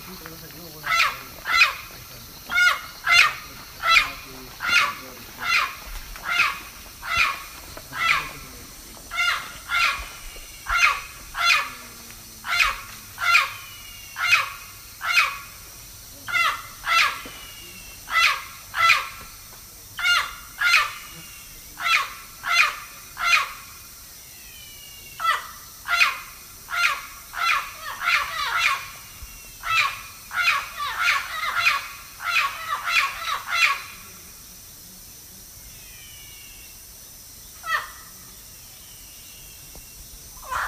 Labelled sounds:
Turquoise-fronted Amazon (Amazona aestiva)